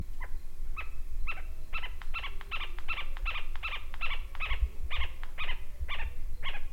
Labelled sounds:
Western Screech Owl (Megascops kennicottii)
- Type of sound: alarm call
- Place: Big Santa Anita Canyon, San Gabriel Mountains, Los Angeles County, California, United States
- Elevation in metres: 600
- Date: 2014-01-03 00:00
- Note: Heard near the top of the Chantry Flat picnic area. The bird was "barking" and also snapping its beak. Although I didn't see the bird, I estimate it was no more than 15 meters from me. Habitat: coast live oaks, California Bay, bigcone Douglas fir, Mexican elderberry. The location is on the north side of a ridge. Equipment: Olympus LS-10S equipped with a Sennheiser ME-67 shotgun microphone. Some instrument noise and human voices are also audible, although it's necessary to listen carefully to hear them